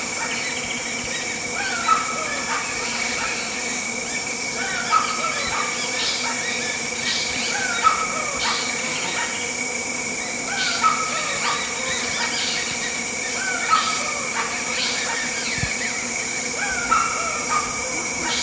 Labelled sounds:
Grey Junglefowl (Gallus sonneratii)
- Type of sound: call